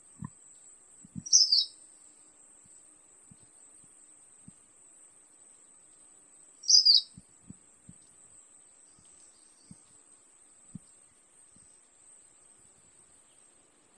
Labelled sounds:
Davison's Leaf Warbler (Phylloscopus intensior)